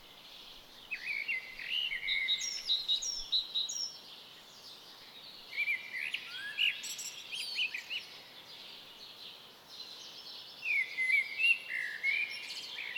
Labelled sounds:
Common Blackbird (Turdus merula)
- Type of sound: song